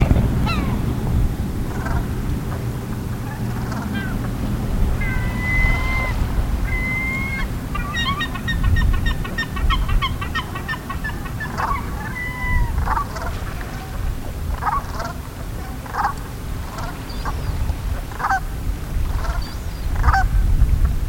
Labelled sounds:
American Herring Gull (Larus smithsonianus)
- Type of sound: call
- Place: South Amboy, Middlesex County, New Jersey, United States
- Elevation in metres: 0
- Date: 2020-01-24 10:00